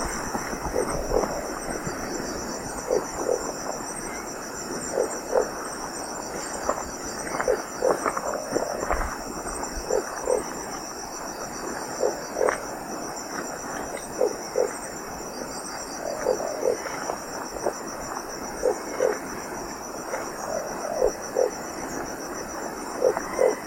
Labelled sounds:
Tanimbar Boobook (Ninox forbesi)